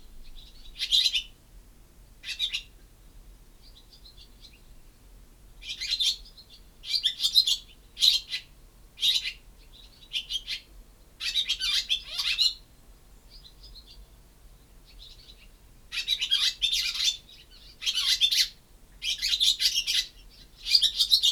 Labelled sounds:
Barn Swallow (Hirundo rustica)
- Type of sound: call